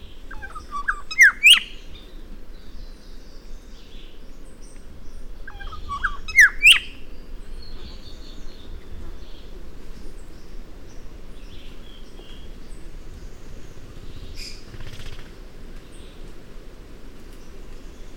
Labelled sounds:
Golden-winged Cacique (Cacicus chrysopterus)
- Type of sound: song